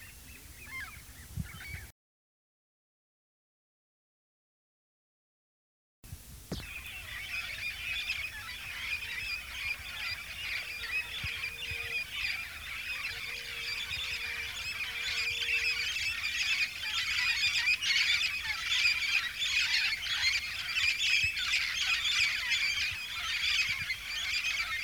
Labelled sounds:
Red-lored Amazon (Amazona autumnalis)
- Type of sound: call